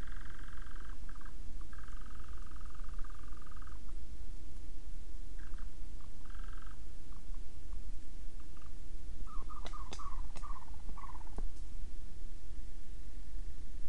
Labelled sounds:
European Nightjar (Caprimulgus europaeus)